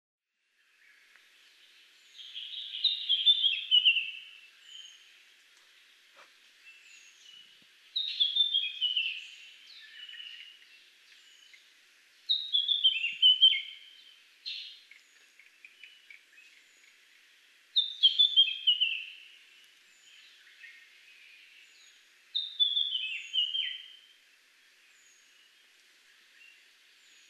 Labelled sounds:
Sharpe's Akalat (Sheppardia sharpei)
- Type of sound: song
- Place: Manyenjere forest, Nyika NP, Zambia
- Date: 2017-12-10 06:00